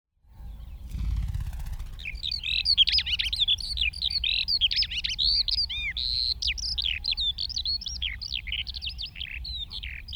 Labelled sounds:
Eurasian Skylark (Alauda arvensis)
- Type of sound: flight call, song
- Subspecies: arvensis
- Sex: male
- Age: adult
- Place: Ostrołęka County, Masovian Voivodeship, Poland
- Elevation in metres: 90
- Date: 2020-04-20 05:30